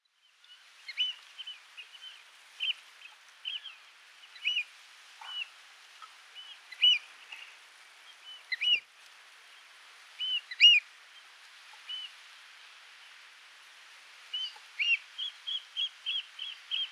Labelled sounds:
Eurasian Oystercatcher (Haematopus ostralegus)
- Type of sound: call, flight call
- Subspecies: ostralegus
- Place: Putten West, Kieldrecht, Oost-Vlaanderen, Vlaanderen, Belgium
- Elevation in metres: 0
- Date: 2023-07-17 09:00
- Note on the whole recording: 1-2 birds calling while flying around. Background noise from wind partially filtered out